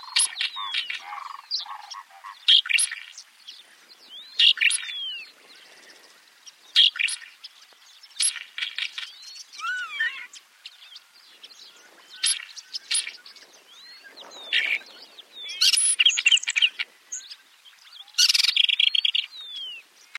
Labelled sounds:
Capped Wheatear (Oenanthe pileata)
- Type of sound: song